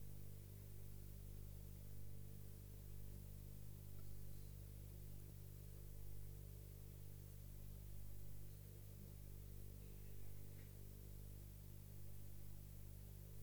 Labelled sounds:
Cyprian Plump Bush-cricket (Isophya mavromoustakisi)
- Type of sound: calling song